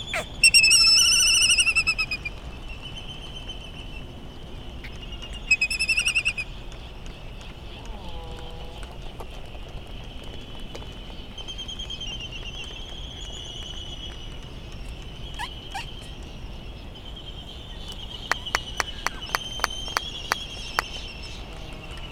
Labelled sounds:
Laysan Albatross (Phoebastria immutabilis)